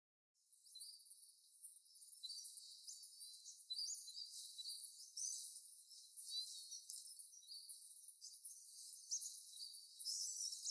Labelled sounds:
Purple-crowned Lorikeet (Parvipsitta porphyrocephala)
- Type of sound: call
- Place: Ocean Beach Caravan Park, Shire of Denmark, Western Australia, Australia
- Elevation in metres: 0
- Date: 2020-12-11 09:00